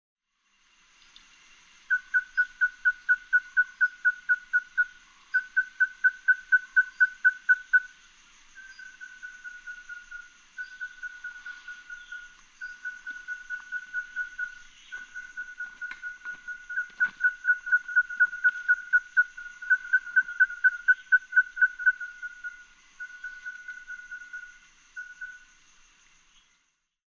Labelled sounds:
Yellow-throated Tinkerbird (Pogoniulus subsulphureus)
- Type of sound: song
- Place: Atewa Range, Sagyimase, Ghana
- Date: 2022-03-11 14:30
- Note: Song of two birds